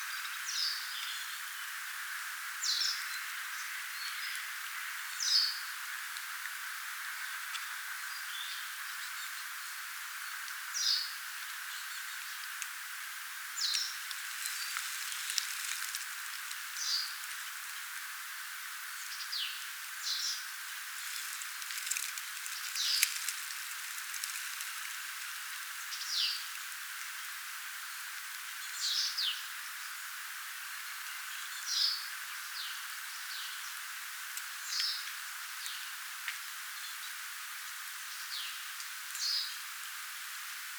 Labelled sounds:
White Wagtail (Motacilla alba)
- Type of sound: call
- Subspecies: baicalensis
- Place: Rechka Mishiha village at Baikal Ringing Station, Tankhoy, Irkutsk, Russian Federation
- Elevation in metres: 461
- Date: 2018-05-27 14:18